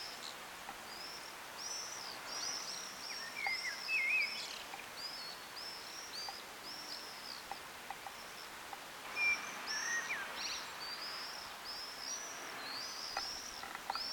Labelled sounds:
Common Swift (Apus apus)